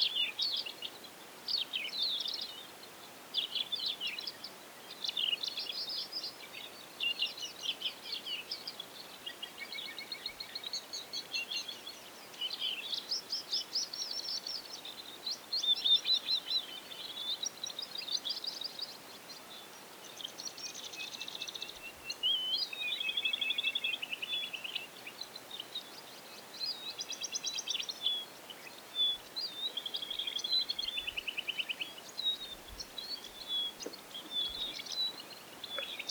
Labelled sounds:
Melodious Lark (Mirafra cheniana)